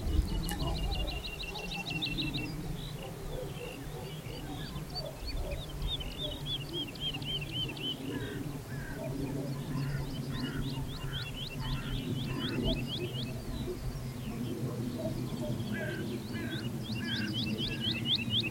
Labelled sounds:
Woodlark (Lullula arborea)
- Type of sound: song